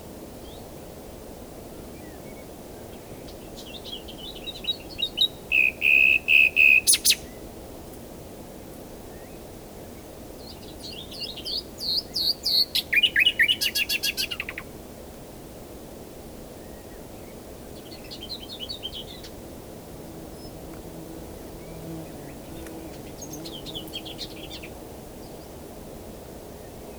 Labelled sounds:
Common Nightingale (Luscinia megarhynchos)
- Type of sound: song